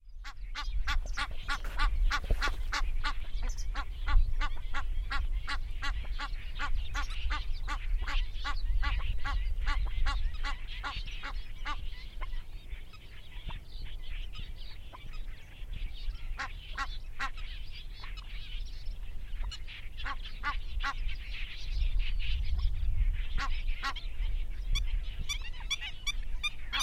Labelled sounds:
Egyptian Goose (Alopochen aegyptiaca)
- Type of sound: alarm call
- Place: Al Marfa, Al Gharbia, Abu Dhabi, United Arab Emirates
- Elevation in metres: 20
- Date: 2015-02-15 07:30
- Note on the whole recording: Pair on water; one bird calling in mist